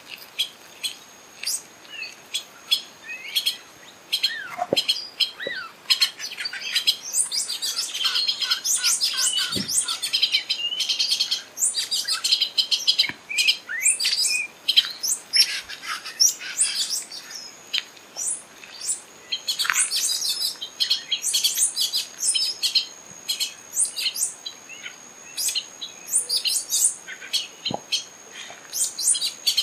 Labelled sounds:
White-lined Tanager (Tachyphonus rufus)
- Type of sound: call, song
- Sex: male
- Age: adult
- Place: Santa Rita do Novo Destino, Goiás, Chácara Jayrson, Brazil
- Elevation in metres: 500
- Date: 2022-05-04 14:20
- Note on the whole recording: Haviam dois casais sendo que os dois machos estavam em um embate e pelo que parece era por território alimentar. Depois de muita pena arrepiada e vocalizações vigorosas um dos casais se afastou da fonte de alimentação